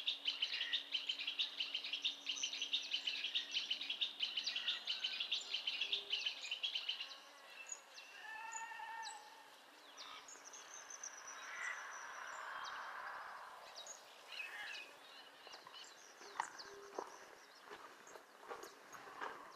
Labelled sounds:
Greater Wagtail-Tyrant (Stigmatura budytoides)